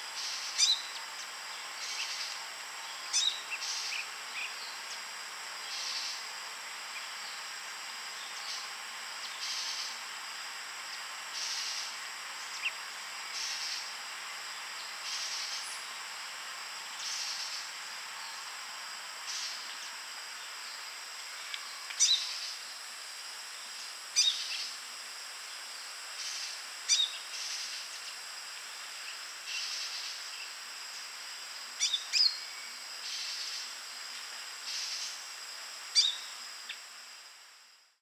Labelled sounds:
Crimson Sunbird (Aethopyga siparaja)
- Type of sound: call